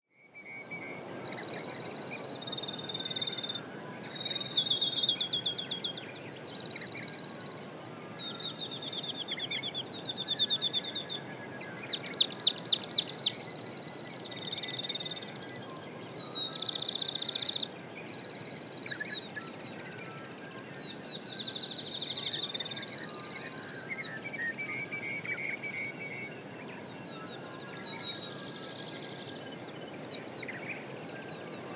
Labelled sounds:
Crimson Chat (Epthianura tricolor)
- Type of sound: song
- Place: Paroo Darling National Park, New South Wales, Australia
- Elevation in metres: 120
- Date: 2020-08-31 05:30